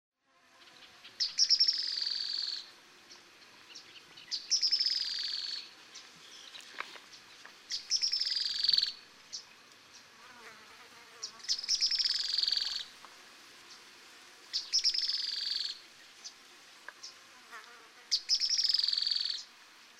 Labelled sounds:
Namaqua Warbler (Phragmacia substriata)
- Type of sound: song
- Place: Brandvlei area, Northern Cape, South Africa
- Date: 2017-09-20 10:00